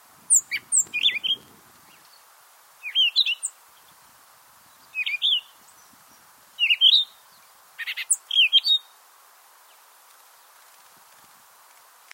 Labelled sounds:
Cape Robin-Chat (Cossypha caffra)
- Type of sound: song